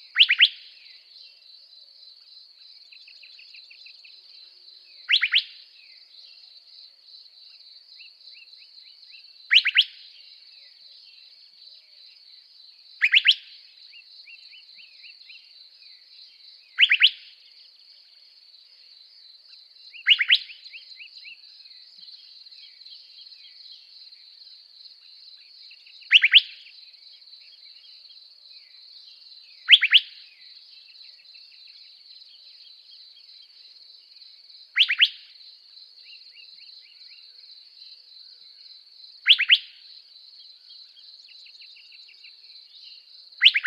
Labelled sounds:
Curve-billed Thrasher (Toxostoma curvirostre)
- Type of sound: call